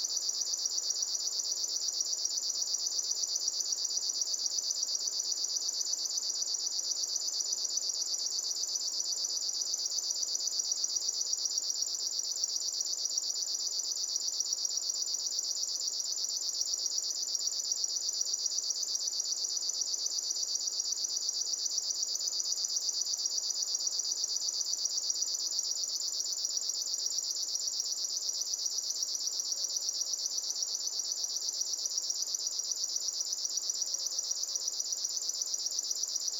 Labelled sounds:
River Warbler (Locustella fluviatilis)
- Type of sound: song